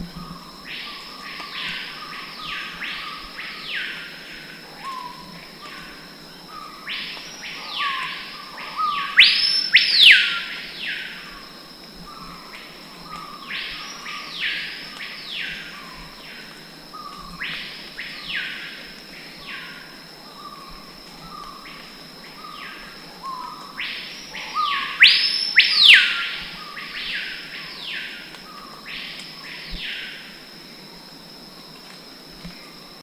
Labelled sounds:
Screaming Piha (Lipaugus vociferans)
- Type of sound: song